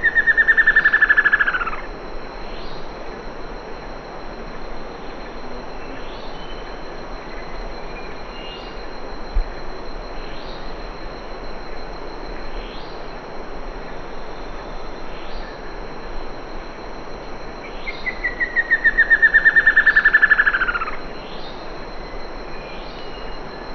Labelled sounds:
Scarlet-rumped Trogon (Harpactes duvaucelii)
- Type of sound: song